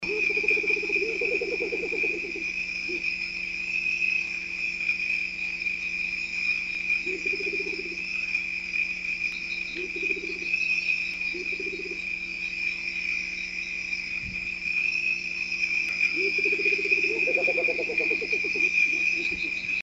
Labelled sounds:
Whooping Motmot (Momotus subrufescens)
- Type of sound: song
- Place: El Mirador, road to El Caucho, Peru
- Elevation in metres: 350
- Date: 2009-12-17 18:25